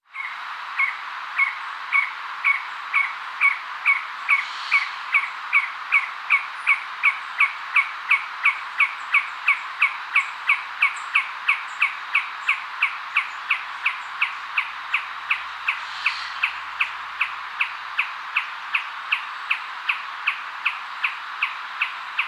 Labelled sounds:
Rufous-vented Tapaculo (Scytalopus femoralis)
- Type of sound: song
- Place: Lower Satipo road, Junín, Peru
- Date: 2008-08-05 08:45
- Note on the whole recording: ID certainty 100%. (Archiv. tape 537 side A track 84 seq. A)